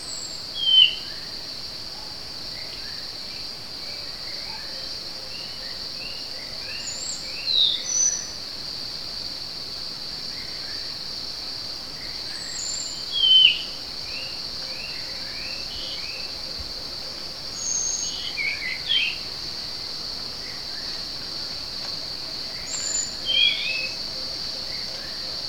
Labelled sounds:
Blue-breasted Blue Flycatcher (Cyornis herioti)
- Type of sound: song